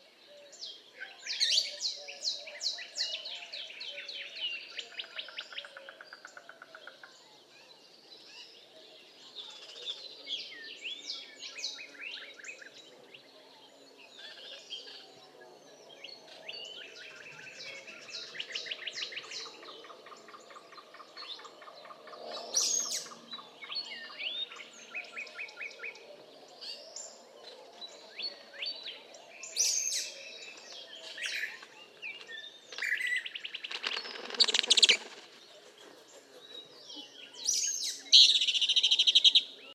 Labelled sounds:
Yellow-billed Cuckoo (Coccyzus americanus)
- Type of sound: call